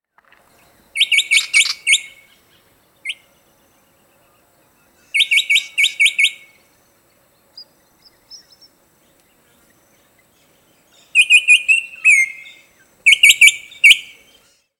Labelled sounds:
Australian Ringneck (Barnardius zonarius)
- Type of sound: call
- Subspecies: barnardi
- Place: Nyngan, New South Wales, Australia
- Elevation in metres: 180
- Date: 2015-10-12 08:00